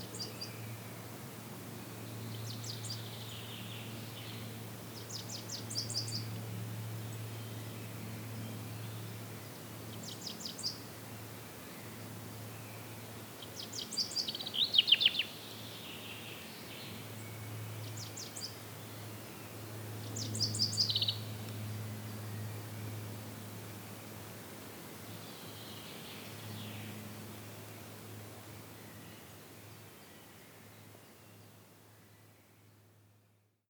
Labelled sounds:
Common Chaffinch (Fringilla coelebs)
- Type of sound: song